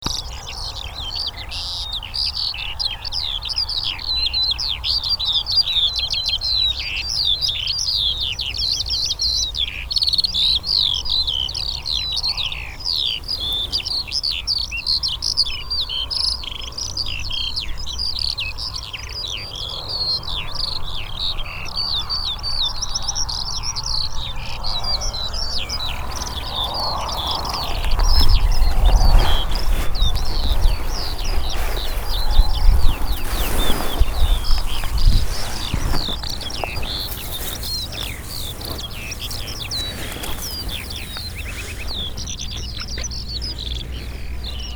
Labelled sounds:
Eurasian Skylark (Alauda arvensis)
- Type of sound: song
- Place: Dubovka, Dubovskiy rayon, Volgogradskaya oblast', Russian Federation
- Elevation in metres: 60
- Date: 2017-04-17 05:00